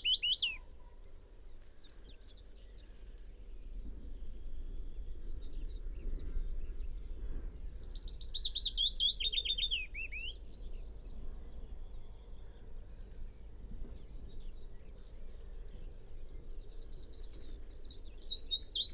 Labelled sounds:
Willow Warbler (Phylloscopus trochilus)
- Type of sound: song